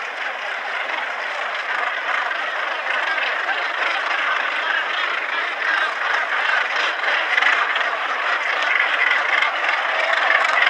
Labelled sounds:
Northern Gannet (Morus bassanus)
- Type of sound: call